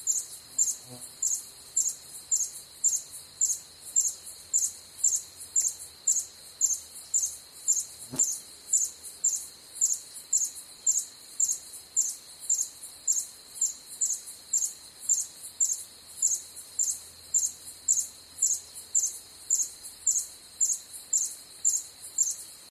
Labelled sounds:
Planalto Hermit (Phaethornis pretrei)
- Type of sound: song